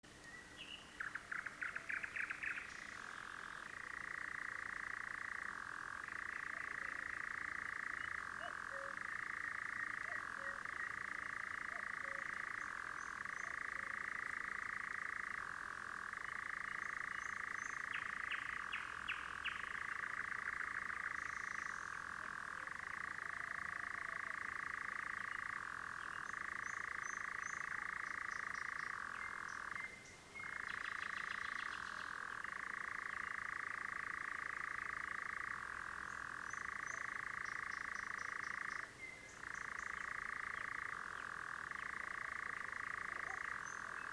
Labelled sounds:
European Nightjar (Caprimulgus europaeus)
- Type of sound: song, wings flapping
- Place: Yamanchurino, Yalchiksky District, Chuvashia Republic, Russian Federation
- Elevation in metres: 100
- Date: 2023-05-26 04:00